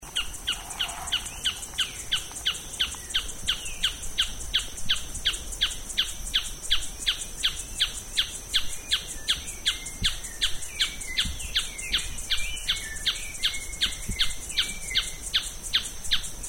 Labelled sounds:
Planalto Tapaculo (Scytalopus pachecoi)
- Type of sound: song
- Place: Entrada a Gendarmeria (Ruta 2 c. Km35), area PP Mocona, Guarani, El Soberbio, Misiones, Argentina
- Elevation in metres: 170
- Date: 2012-12-28 12:30